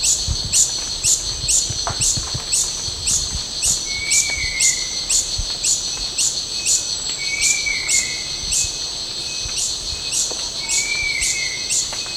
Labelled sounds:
Long-billed Hermit (Phaethornis longirostris)
- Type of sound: song